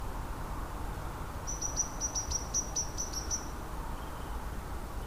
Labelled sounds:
Common Blackbird (Turdus merula)
- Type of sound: alarm call
- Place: Landgoedcamping Westerwolde (near Hoog Soeren), Apeldoorn, Gelderland, Netherlands
- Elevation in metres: 50
- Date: 2021-04-26 21:25